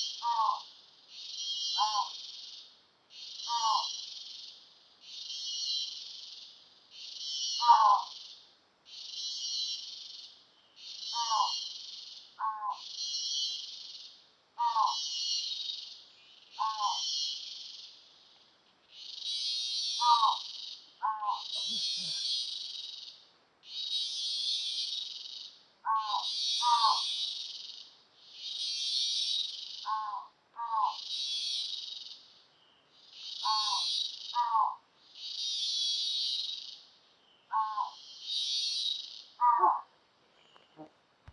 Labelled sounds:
Broad-billed Motmot (Electron platyrhynchum)
- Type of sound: song